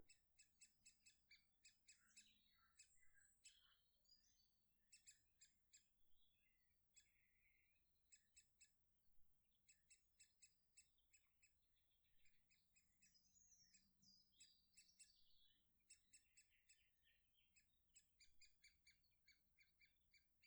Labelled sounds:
Great Spotted Woodpecker (Dendrocopos major)
- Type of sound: begging call
- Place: Arrondissement de Nîmes (near Saint-Étienne-des-Sorts), Gard, Occitanie, France
- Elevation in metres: 40
- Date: 2023-06-05 09:00